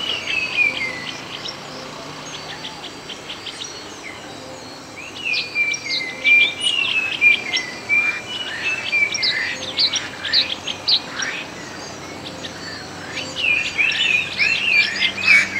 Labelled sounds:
Red-faced Cisticola (Cisticola erythrops)